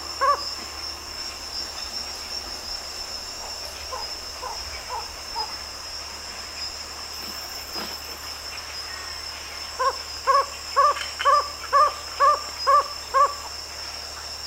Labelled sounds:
Torotoroka Scops Owl (Otus madagascariensis)
- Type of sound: song